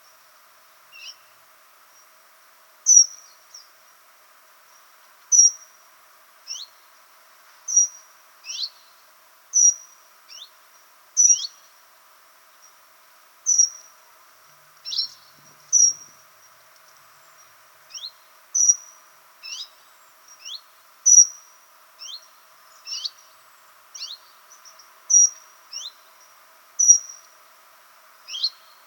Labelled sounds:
Common Chiffchaff (Phylloscopus collybita)
- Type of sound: call